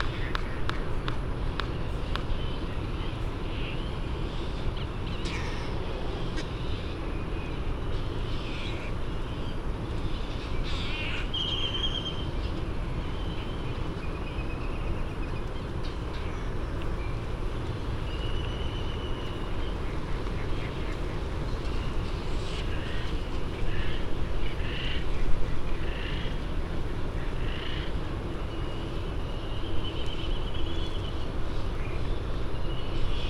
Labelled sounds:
Laysan Albatross (Phoebastria immutabilis)
- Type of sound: call